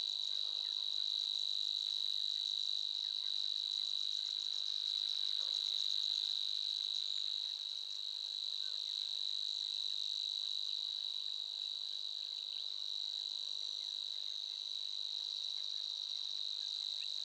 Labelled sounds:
Savi's Warbler (Locustella luscinioides)
- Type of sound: song